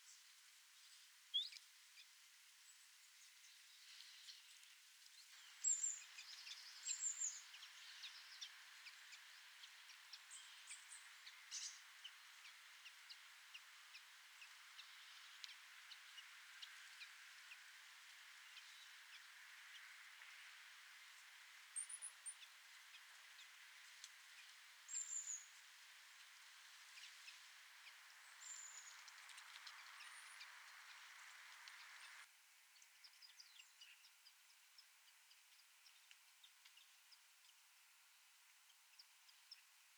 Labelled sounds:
Common Chiffchaff (Phylloscopus collybita)